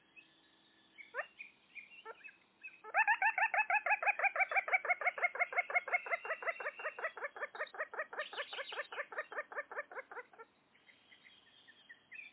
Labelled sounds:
Little Crake (Zapornia parva)
- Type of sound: call
- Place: Kamienny Most, Powiat stargardzki, Zachodniopomorskie, Poland
- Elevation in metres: 80
- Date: 2021-05-17 06:00